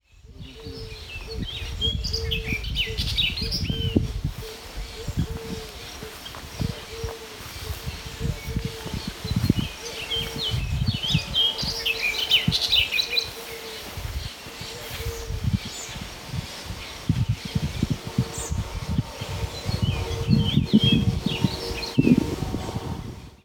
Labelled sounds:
Orchard Oriole (Icterus spurius)
- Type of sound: song
- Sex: male
- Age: adult
- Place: Crow Valley, Weld County, Colorado, United States
- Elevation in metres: 1500
- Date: 2021-06-30 7:26
- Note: Adult male from a Cottonwood Tree near a dry stream